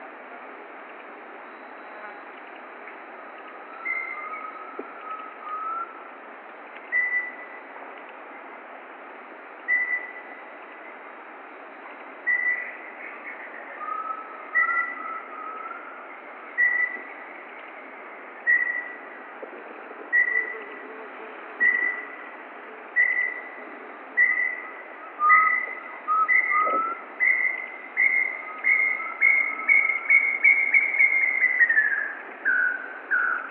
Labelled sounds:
Small-billed Tinamou (Crypturellus parvirostris)
- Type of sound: song
- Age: adult
- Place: Baures (near El Cafetal), Itenez, Beni Department, Bolivia
- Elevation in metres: 180
- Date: 2021-05-09 18:08
- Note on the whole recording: clearing on the edge of tierra firme